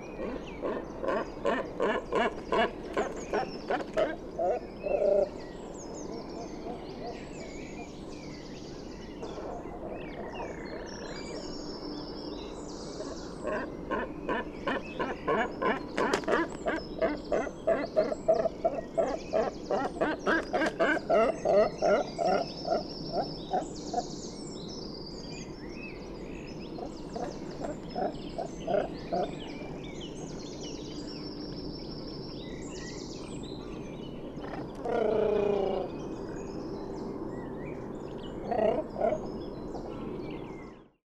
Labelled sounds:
Great Cormorant (Phalacrocorax carbo)
- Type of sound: call